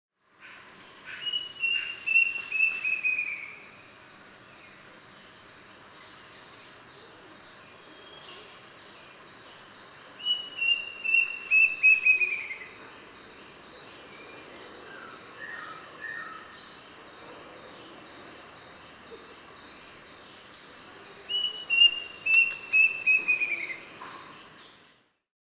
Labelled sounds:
Plaintive Cuckoo (Cacomantis merulinus)
- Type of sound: song
- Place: Rainforest Discovery Center, Sepilok, Sabah, Borneo, Malaysia
- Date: 2017-02-10 10:00